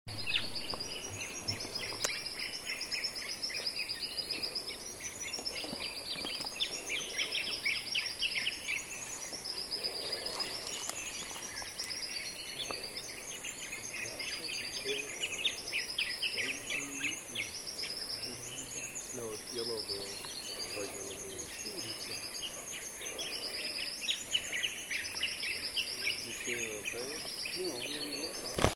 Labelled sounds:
Blue-headed Sunbird (Cyanomitra alinae)
- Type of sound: call
- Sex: male
- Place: Mubwindi trail, Ruhija, Bwindi Impenetrable Forest, Uganda
- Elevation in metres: 2200
- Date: 2014-06-06 08:00
- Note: Feeding deep in flowering bush and constantly calling